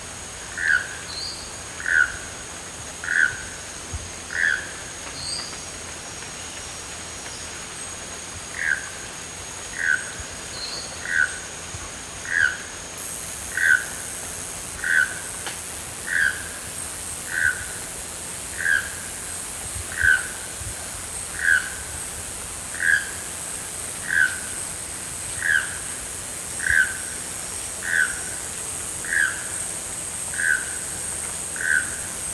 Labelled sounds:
Choco Toucan (Ramphastos brevis)
- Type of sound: song